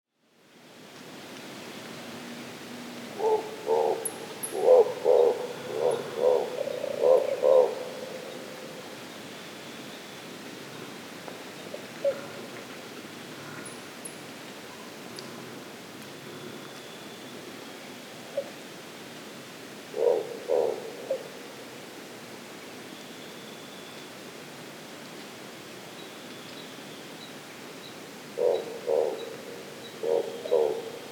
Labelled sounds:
Australian Boobook (Ninox boobook)
- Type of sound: call, song
- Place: Emu Creek Campsite, Benarkin State Forest, Queensland, Australia
- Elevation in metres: 170
- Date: 2018-09-11 23:00
- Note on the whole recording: Variety of interesting calls between a pair including the high-pitched 'whinny' at the end of this cut which I'm guessing is a copulation call